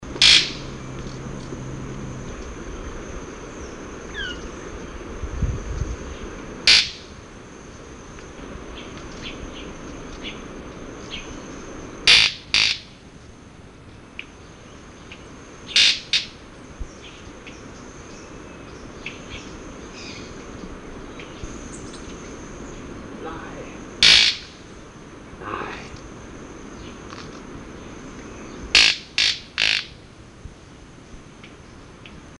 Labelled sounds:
White-bearded Manakin (Manacus manacus)
- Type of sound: rattle at lek, males
- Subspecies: bangsi
- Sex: male
- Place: Esmeraldas: 7 km WNW Lita, Ecuador
- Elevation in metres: 900
- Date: 1991-11-23 10:30